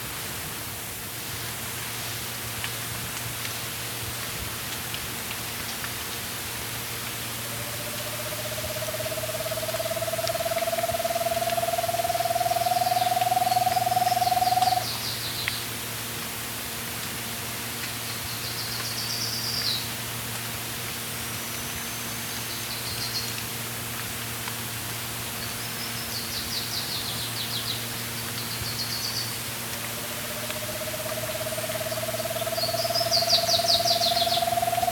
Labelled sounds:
Giant Antpitta (Grallaria gigantea)
- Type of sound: song